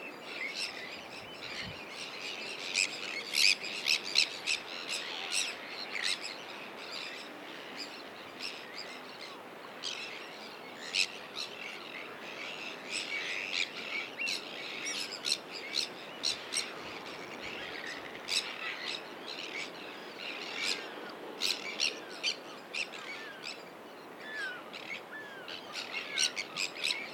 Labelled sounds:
Sandwich Tern (Thalasseus sandvicensis)
- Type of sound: call